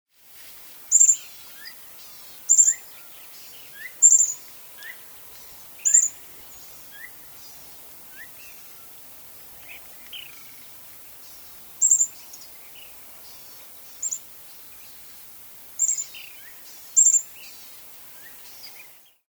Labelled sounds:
American Bushtit (Psaltriparus minimus)
- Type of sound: call
- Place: Barnett Ranch Preserve, Ramona, San Diego County, California, United States
- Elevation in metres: 420
- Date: 2021-07-07 08:16